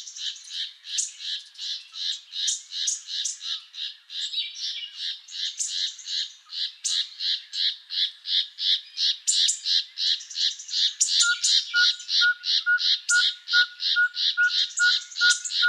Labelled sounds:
Colima Pygmy Owl (Glaucidium palmarum)
- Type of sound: song